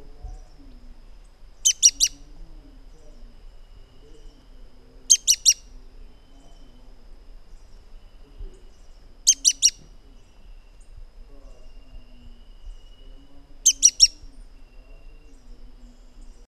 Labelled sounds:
Streak-capped Spinetail (Cranioleuca hellmayri)
- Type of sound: call